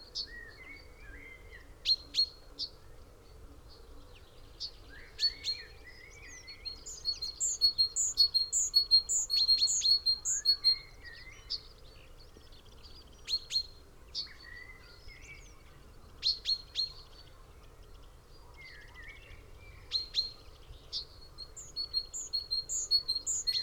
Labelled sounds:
Great Tit (Parus major)